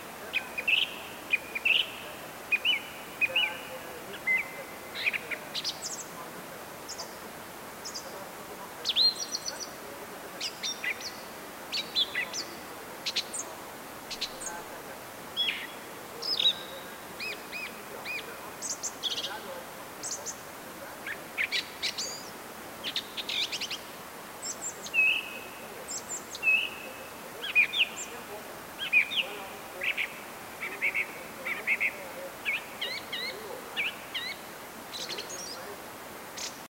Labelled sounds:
Song Thrush (Turdus philomelos)